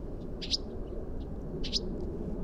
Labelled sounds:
Bewick's Wren (Thryomanes bewickii)
- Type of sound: call
- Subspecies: mexicanus
- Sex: female
- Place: Mx, Distrito Federal, Xochimilco, Mexico
- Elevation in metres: 2200
- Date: 2015-11-14 09:30